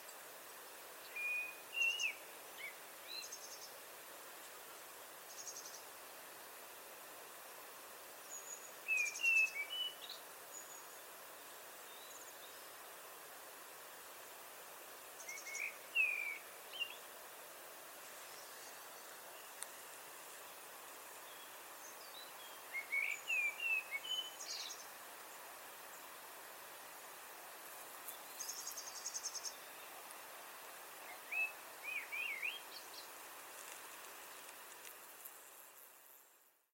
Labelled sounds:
Mistle Thrush (Turdus viscivorus)
- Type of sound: song